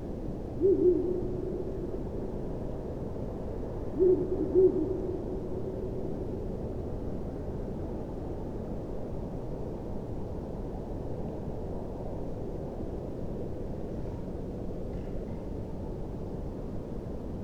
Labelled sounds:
Ural Owl (Strix uralensis)
- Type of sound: song